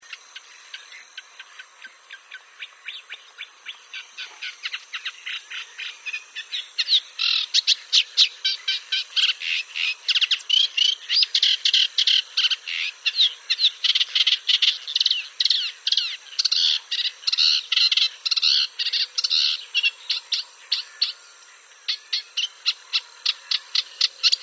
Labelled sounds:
African Reed Warbler (Acrocephalus baeticatus)
- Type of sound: song
- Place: Delta de l'Ebre, El Montsià, Catalonia, Spain
- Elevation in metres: 0
- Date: 2014-07-19 07:16